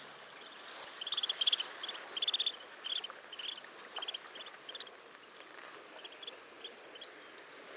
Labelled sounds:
Snow Bunting (Plectrophenax nivalis)
- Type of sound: flight call
- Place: Oudeschild, Texel, North Holland, Netherlands
- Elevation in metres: 0
- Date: 2020-10-09 12:43